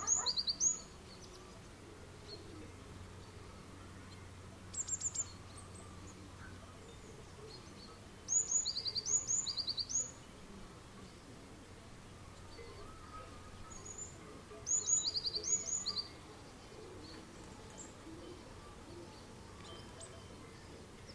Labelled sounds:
Eurasian Blue Tit (Cyanistes caeruleus)